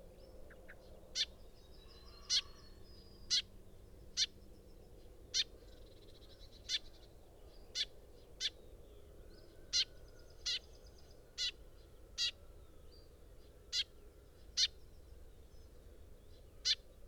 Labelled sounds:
Eurasian Tree Sparrow (Passer montanus)
- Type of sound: call